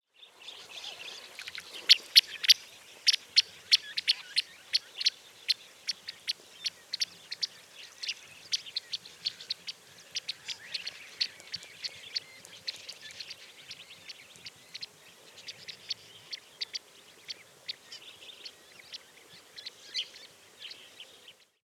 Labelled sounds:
Red-capped Plover (Charadrius ruficapillus)
- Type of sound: call
- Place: Peery Lake, Paroo Darling NP, New South Wales, Australia
- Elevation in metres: 80
- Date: 2020-08-29 08:00